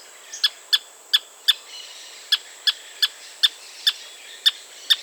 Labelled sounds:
Grey-capped Flycatcher (Myiozetetes granadensis)
- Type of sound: call
- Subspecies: obscurior
- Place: Reserva Natural Palmarí, Rio Javarí, AM, Brazil
- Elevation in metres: 80
- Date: 2018-09-16 13:30